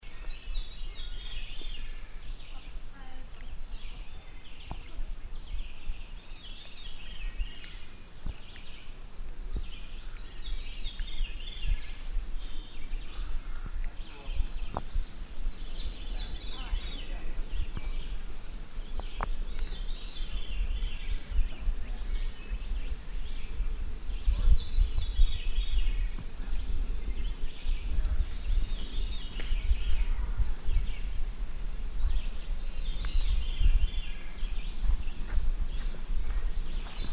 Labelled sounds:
Veery (Catharus fuscescens)
- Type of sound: song
- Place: Agatha A. Durland Scout Reservation, Putnam Valley, New York, United States
- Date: 2013-06-01 8:20